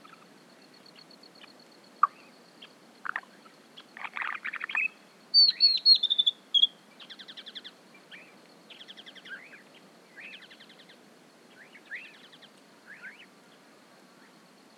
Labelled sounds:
Crimson Chat (Epthianura tricolor)
- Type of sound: song
- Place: Stud Creek, Sturt National Park, New South Wales, Australia
- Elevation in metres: 120
- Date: 2020-08-24 08:00